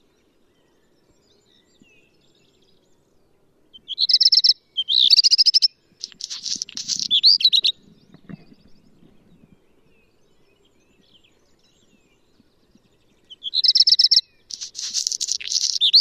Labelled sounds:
Black Redstart (Phoenicurus ochruros)
- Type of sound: song